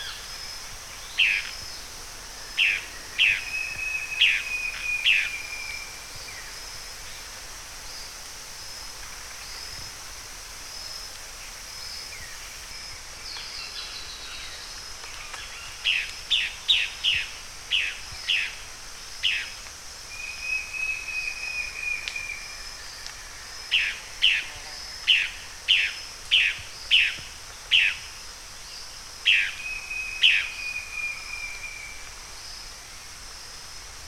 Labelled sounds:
Three-striped Flycatcher (Conopias trivirgatus)
- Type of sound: call